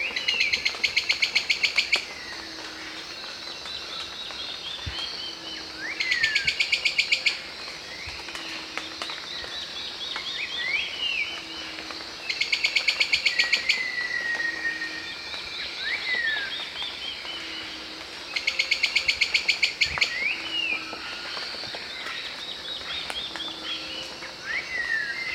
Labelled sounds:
Cinnamon-crested Spadebill (Platyrinchus saturatus)
- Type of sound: call